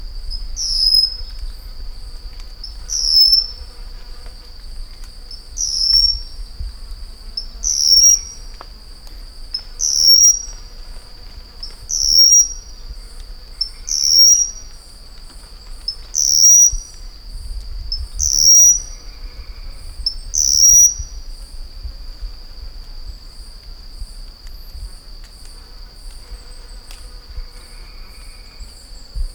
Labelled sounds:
Taliabu Bush Warbler (Locustella portenta)
- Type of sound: song
- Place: South Taliabu, Kepulauan Sula Regency, North Maluku, Indonesia
- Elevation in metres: 1300
- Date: 2018-02-01 10:00